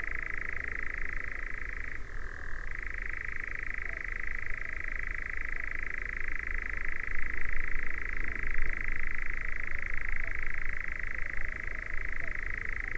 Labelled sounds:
European Nightjar (Caprimulgus europaeus)
- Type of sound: song